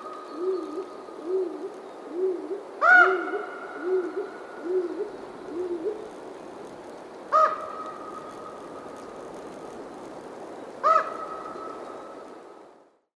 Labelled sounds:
Northern Raven (Corvus corax)